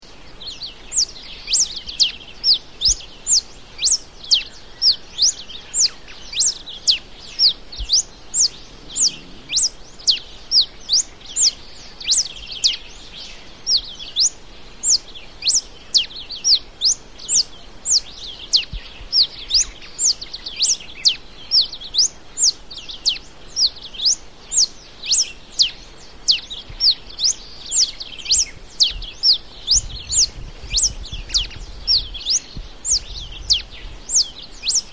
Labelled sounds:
Ringed Warbling Finch (Microspingus torquatus)
- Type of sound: song
- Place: Along road down to the Río Khatu; near Inquisivi, La Paz, Bolivia
- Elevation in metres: 2050
- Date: 1994-01-30 6:10